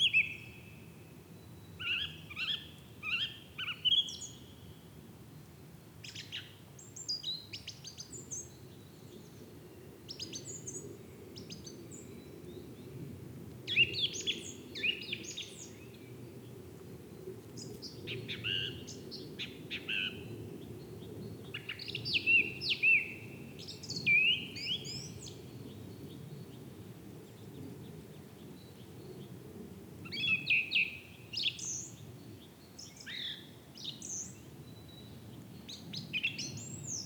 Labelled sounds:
Song Thrush (Turdus philomelos)
- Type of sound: song